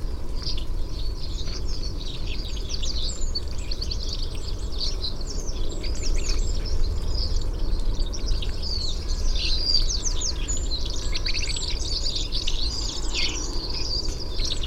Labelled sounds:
Corn Bunting (Emberiza calandra)